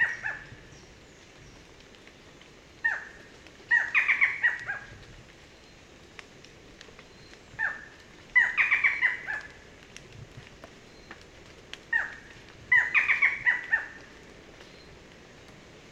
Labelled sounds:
Barred Forest Falcon (Micrastur ruficollis)
- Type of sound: call